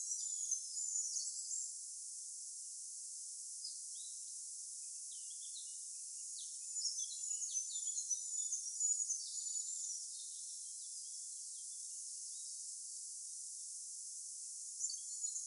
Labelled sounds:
Goldcrest (Regulus regulus)
- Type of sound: song